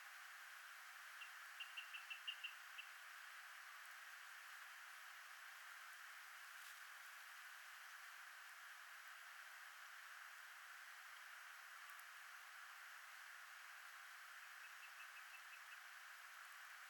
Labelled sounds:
Water Rail (Rallus aquaticus)
- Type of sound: nocturnal flight call
- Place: Albussac, Corrèze, Nouvelle-Aquitaine, France
- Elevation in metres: 440
- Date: 2021-03-23 23:52